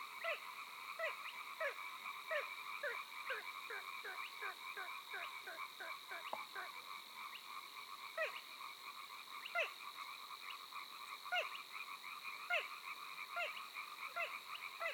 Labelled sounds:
Little Crake (Zapornia parva)
- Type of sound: song